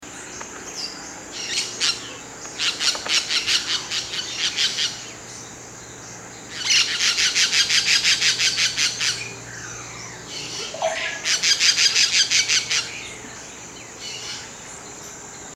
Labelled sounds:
Tui Parakeet (Brotogeris sanctithomae)
- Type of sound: flight call
- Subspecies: sanctithomae
- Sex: female, male
- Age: adult
- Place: Benjamin Constant, State of Amazonas, Brazil
- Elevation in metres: 80
- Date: 2020-09-26 08:00